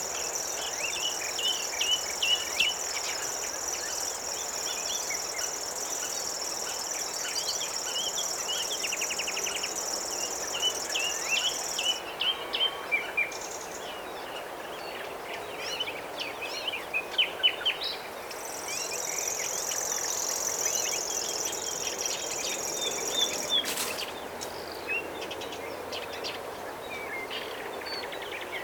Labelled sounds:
Common Grasshopper Warbler (Locustella naevia)
- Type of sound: song